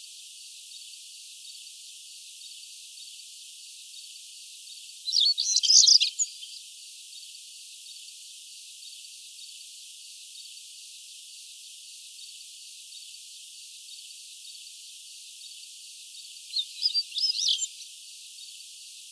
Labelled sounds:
European Stonechat (Saxicola rubicola)
- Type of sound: song